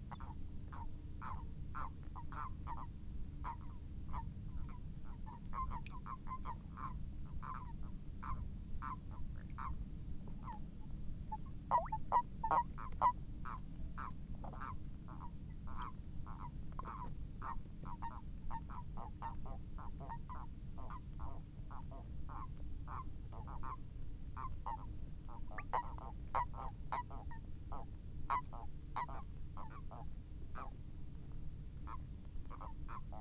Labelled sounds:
Common Toad (Bufo bufo)
- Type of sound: advertisement call